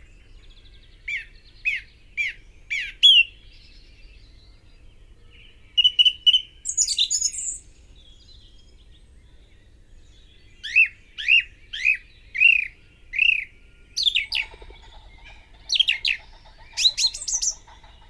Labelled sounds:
Song Thrush (Turdus philomelos)
- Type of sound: song